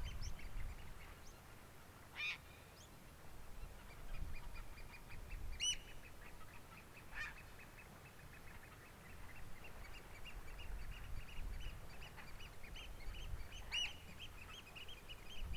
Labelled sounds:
Eurasian Oystercatcher (Haematopus ostralegus)
- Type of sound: call